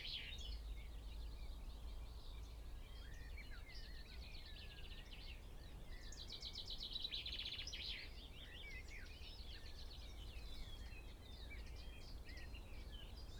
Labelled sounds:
Willow Warbler (Phylloscopus trochilus)
- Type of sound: song